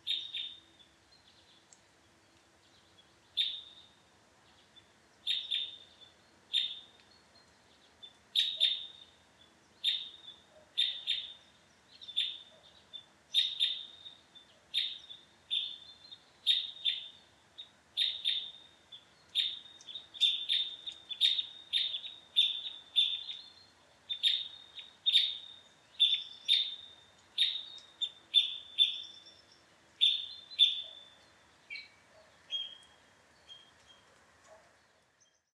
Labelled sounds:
Parrot Crossbill (Loxia pytyopsittacus)
- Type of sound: flight call